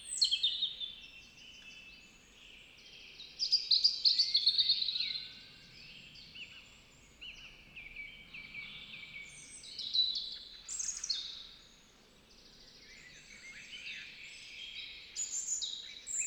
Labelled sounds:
European Robin (Erithacus rubecula)
- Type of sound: song